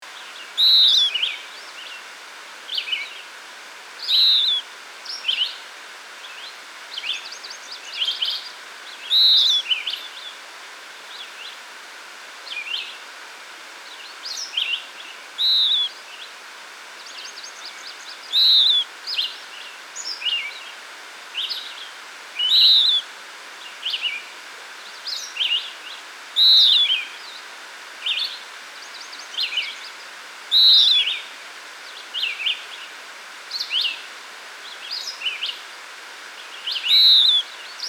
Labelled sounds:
Western Wood Pewee (Contopus sordidulus)
- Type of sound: song
- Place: Prairie Trail, Custer State Park, South Dakota, United States
- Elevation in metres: 1300
- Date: 2015-06-23 06:11